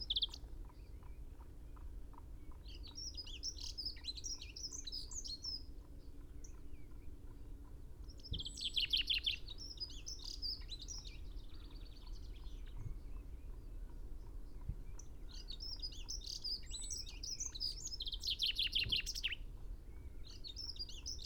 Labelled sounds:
Dunnock (Prunella modularis)
- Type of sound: song
- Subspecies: occidentalis
- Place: Ryedale District (near Helperthorpe), North Yorkshire, England, United Kingdom
- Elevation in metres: 90
- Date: 2018-03-13 06:46